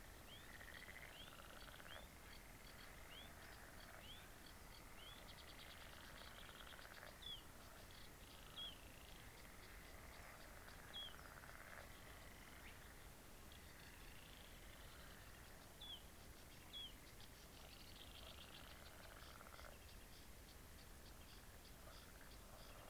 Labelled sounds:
Baillon's Crake (Zapornia pusilla)
- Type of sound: song